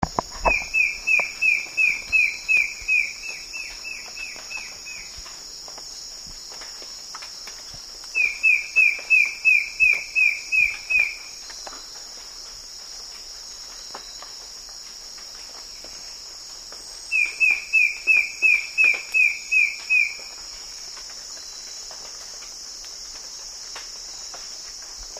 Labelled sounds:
Black-headed Antbird (Percnostola rufifrons)
- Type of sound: song
- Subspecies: minor
- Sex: female, male
- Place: El Encanto, El Encanto, Amazonas, Colombia
- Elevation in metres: 140
- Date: 2017-02-03 07:00
- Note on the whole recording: Pair responding to playback of XC56750, which is of ssp jensoni